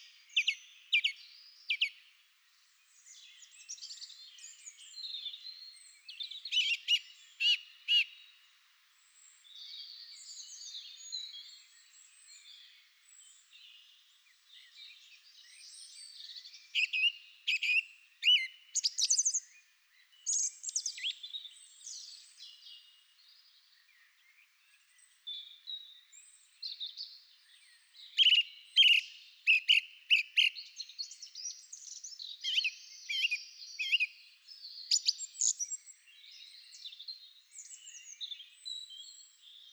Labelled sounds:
Song Thrush (Turdus philomelos)
- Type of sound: dawn song